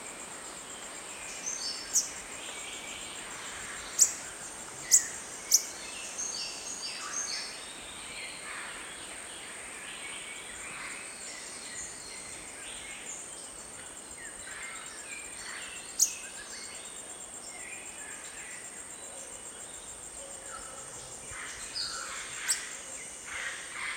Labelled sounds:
Principe Weaver (Ploceus princeps)
- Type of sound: call
- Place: Santo António, Pagué, Príncipe, Sao Tome
- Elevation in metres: 170
- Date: 2016-07-20 17:00